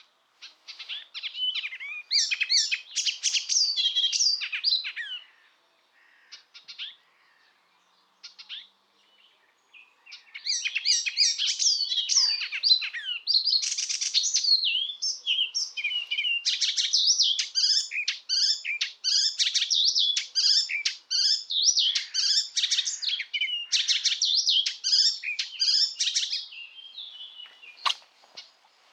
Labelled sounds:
Icterine Warbler (Hippolais icterina)
- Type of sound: song